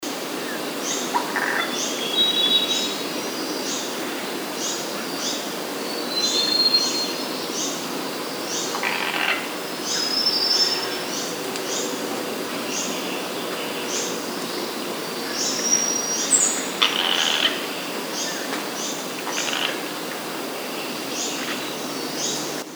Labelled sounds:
Whitehead's Broadbill (Calyptomena whiteheadi)
- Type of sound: call
- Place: Mt Kinabalu National Park, c1350m on main road up to power station, Sabah, Malaysia
- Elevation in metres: 1380
- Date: 2014-03-28 07:30
- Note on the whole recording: Two birds (only the male seen well, the other unsexed) chasing each other around the canopy, occasionally calling. These particular calls are fairly quiet and easily overlooked